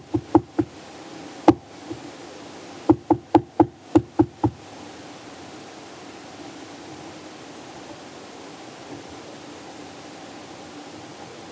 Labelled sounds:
Black Woodpecker (Dryocopus martius)
- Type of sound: drumming